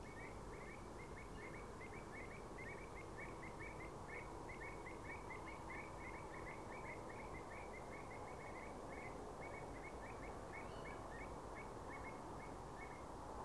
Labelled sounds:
Pied Avocet (Recurvirostra avosetta)
- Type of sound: nocturnal flight call
- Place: Great Britain (near Appleton Thorn), Warrington, England, United Kingdom
- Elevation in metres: 70
- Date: 2023-04-29 00:30